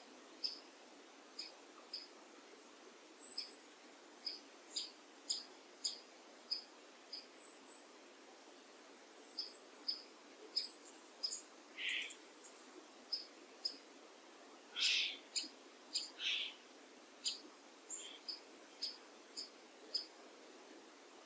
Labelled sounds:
Eurasian Jay (Garrulus glandarius)
- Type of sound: alarm call